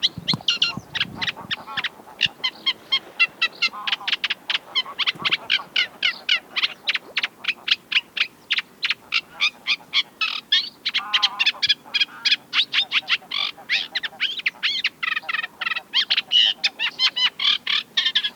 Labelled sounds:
Eurasian Reed Warbler (Acrocephalus scirpaceus)
- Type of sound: song